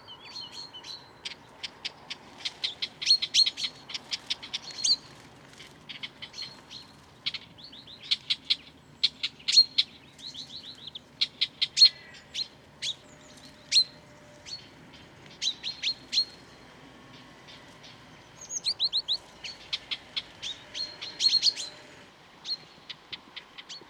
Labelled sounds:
Red-backed Shrike (Lanius collurio)